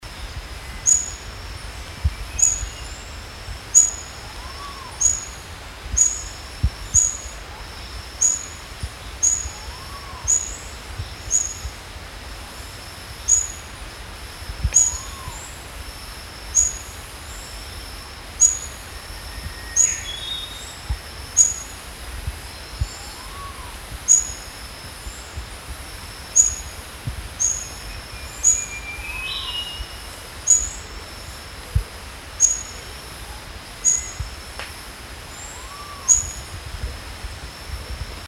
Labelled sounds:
Mottled Flowerpecker (Dicaeum tristrami)
- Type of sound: call
- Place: Baranaigasi Ridge, Makira, Solomon Islands
- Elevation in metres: 900
- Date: 2006-12-03 06:35
- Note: Seen? Tape ref. A 425-439